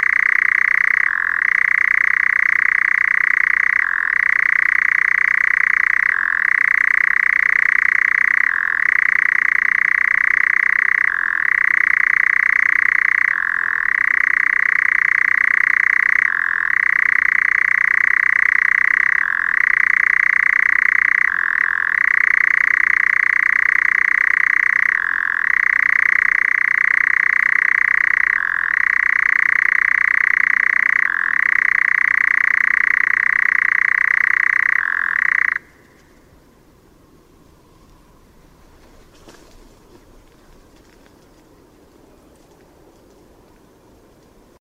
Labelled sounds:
European Nightjar (Caprimulgus europaeus)
- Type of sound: song